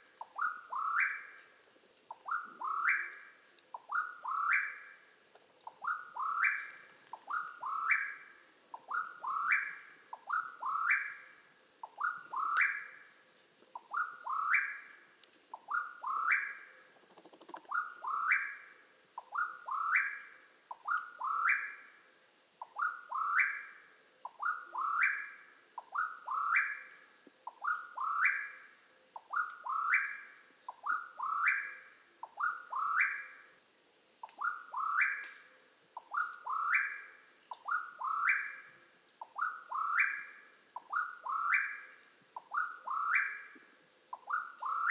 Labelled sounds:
Mexican Whip-poor-will (Antrostomus arizonae)